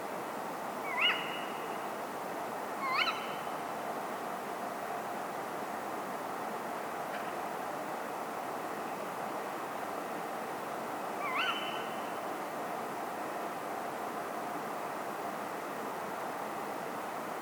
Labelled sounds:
Tawny Owl (Strix aluco)
- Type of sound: call
- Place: Montpellier, Hérault, Occitanie, France
- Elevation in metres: 30
- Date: 2020-04-07 00:22